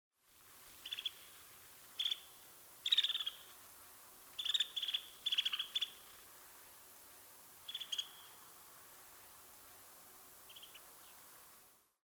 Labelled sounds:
Snow Bunting (Plectrophenax nivalis)
- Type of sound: flight call
- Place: Forest Road 152 area, off of Gunflint Trail, Superior National Forest (near Grand Marais), Cook County, Minnesota, United States
- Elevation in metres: 550
- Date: 2014-10-27 09:22
- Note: pair along dirt road. I was following them, and when I quit following them and I headed back, they flew by me and in front of me